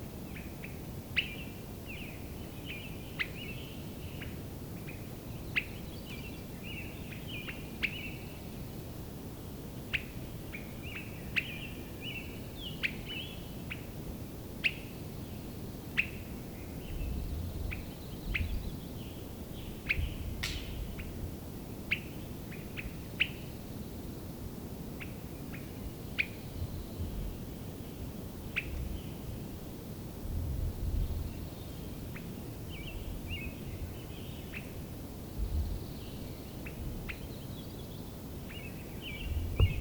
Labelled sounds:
Swainson's Thrush (Catharus ustulatus)
- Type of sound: flight call